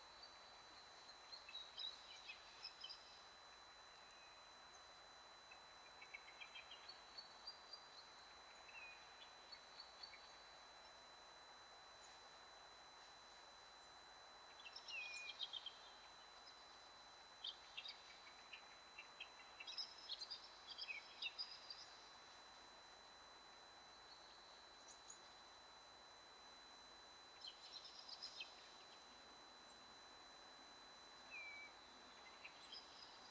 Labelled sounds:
Grey Plover (Pluvialis squatarola)
- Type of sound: call, flight call
- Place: Hov, Uppsala, Uppsala län, Sweden
- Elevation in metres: 30
- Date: 2019-10-15 13:30
- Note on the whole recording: Between 300-700 m away as it flies southwestward followed by a Hen Harrier